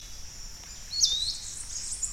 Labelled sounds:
Forest Elaenia (Myiopagis gaimardii)
- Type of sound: call
- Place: Carajás, Salobo area, Pará, Brazil
- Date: 2005-01-19 08:30
- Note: ID certainty 100%. (Archiv. tape 355 side B track 43 seq. B)